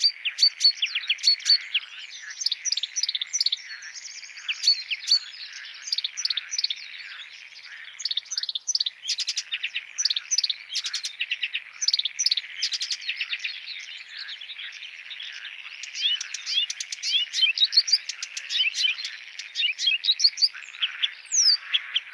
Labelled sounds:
Blyth's Reed Warbler (Acrocephalus dumetorum)